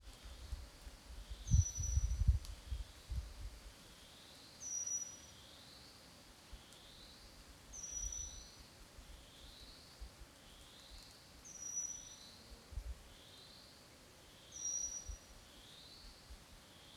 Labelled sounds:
White-crowned Forktail (Enicurus leschenaulti)
- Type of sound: call
- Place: Ming Feng boardwalk trail at Jianfengling, Hainan Sheng, China
- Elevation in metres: 950
- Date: 2023-03-13 10:00